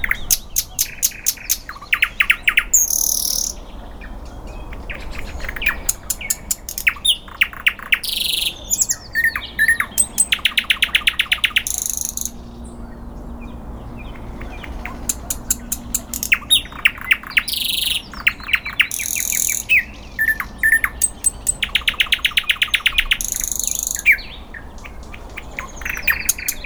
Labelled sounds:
Thrush Nightingale (Luscinia luscinia)
- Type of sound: song